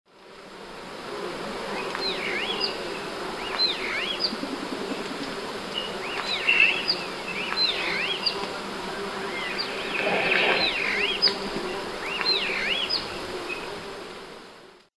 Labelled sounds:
Turquoise Jay (Cyanolyca turcosa)
- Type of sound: call
- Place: Esmeraldas: Cayapachupa, Cordillera de Toisán, Cotacachi-Cayapas Ecological Reserve, Ecuador
- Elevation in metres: 3300
- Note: Moore et al. 2013: Bird Sounds of Ecuador DVD Group leader